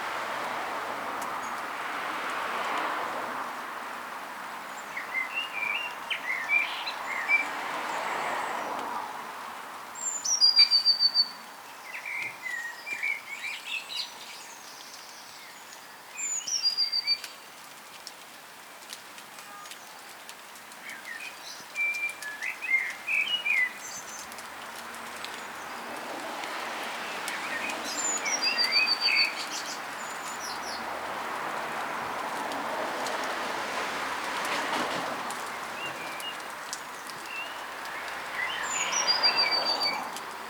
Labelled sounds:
Eurasian Blue Tit (Cyanistes caeruleus)
- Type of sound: song